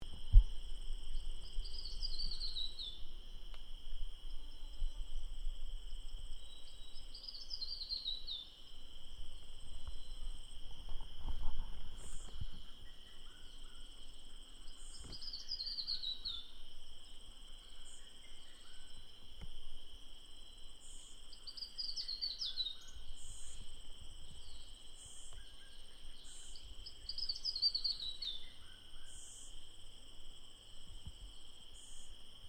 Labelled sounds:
Green Crombec (Sylvietta virens)
- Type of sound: song
- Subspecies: virens
- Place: Rumpi Hills northwest of Dikome Balue, Cameroon
- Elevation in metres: 1400
- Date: 2015-03-22 11:44
- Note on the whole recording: Singing in the midstory of a riparian tree in disturbed submontane forest. Near a fruiting tree